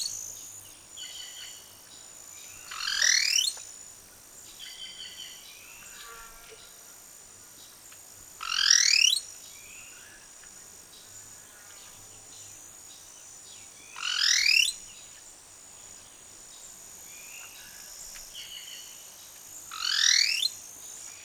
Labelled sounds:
Spot-breasted Wren (Pheugopedius maculipectus)
- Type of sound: call